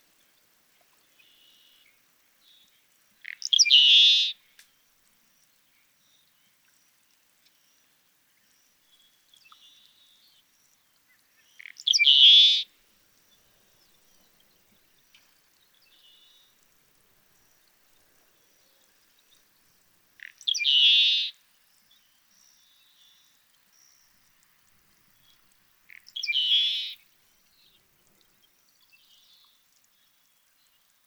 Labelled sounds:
Seaside Sparrow (Ammospiza maritima)
- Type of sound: song